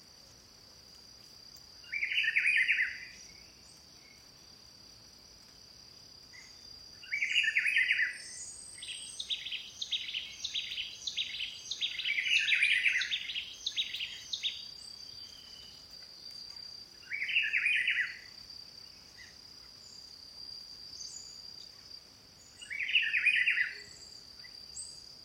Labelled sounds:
Rufous-browed Peppershrike (Cyclarhis gujanensis)
- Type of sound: song